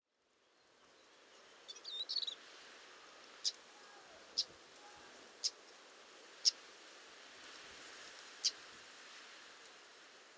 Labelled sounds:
Marmora's Warbler (Curruca sarda)
- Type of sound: alarm call, song
- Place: Corsica Regional Park (near Corte), Haute-Corse, Corse, France
- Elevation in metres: 600
- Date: 2021-06-26 10:00